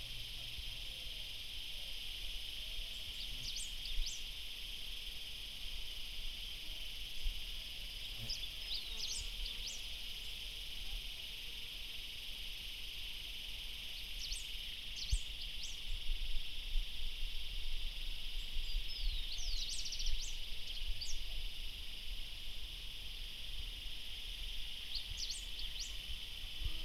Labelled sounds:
Black-and-chestnut Warbling Finch (Poospiza whitii)
- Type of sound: song